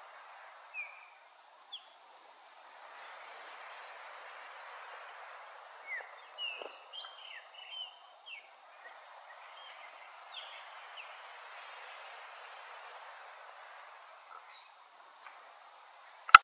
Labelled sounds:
Chopi Blackbird (Gnorimopsar chopi)